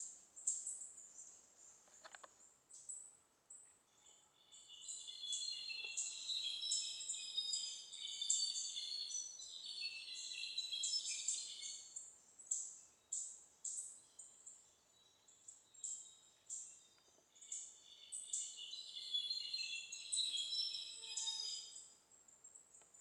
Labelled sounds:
Brown-backed Solitaire (Myadestes occidentalis)
- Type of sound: song
- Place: Parque ecológico Portezuelo Mountain, El Salvador
- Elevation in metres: 1500
- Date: 2015-10-11 17:00